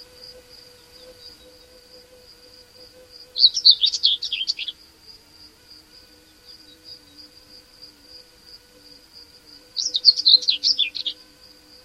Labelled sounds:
Common Whitethroat (Curruca communis)
- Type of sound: song